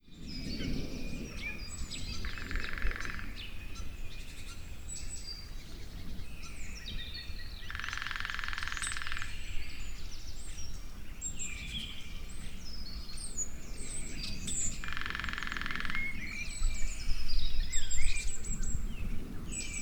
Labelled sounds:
Lesser Spotted Woodpecker (Dryobates minor)
- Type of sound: drumming
- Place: Groß-Gerau (near Mörfelden-Walldorf), Darmstadt, Hessen, Germany
- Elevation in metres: 100
- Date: 2021-02-20 08:00